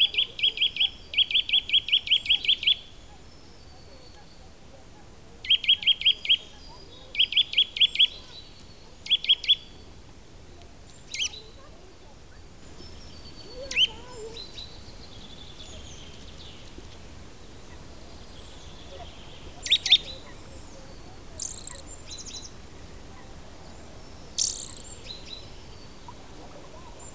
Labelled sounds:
Eurasian Nuthatch (Sitta europaea)
- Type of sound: song